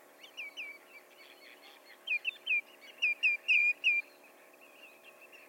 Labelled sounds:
Common Greenshank (Tringa nebularia)
- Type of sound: call
- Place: Baix Ebre (near L'Ampolla), Tarragona, Catalunya, Spain
- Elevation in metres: 0
- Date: 2022-11-24 16:30